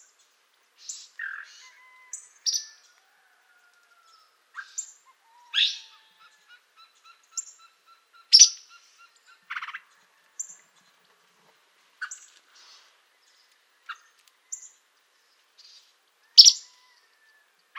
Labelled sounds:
Blue Mockingbird (Melanotis caerulescens)
- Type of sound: song